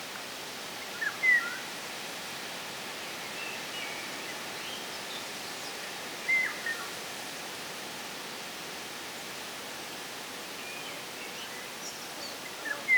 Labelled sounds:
Eurasian Golden Oriole (Oriolus oriolus)
- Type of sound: song
- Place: Conceição de Tavira, Tavira, Faro, Portugal
- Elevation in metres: 40
- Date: 2019-05-10 16:58